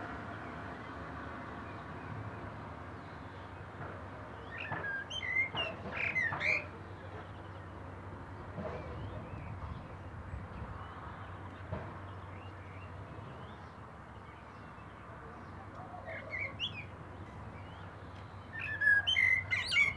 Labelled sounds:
Common Blackbird (Turdus merula)
- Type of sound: song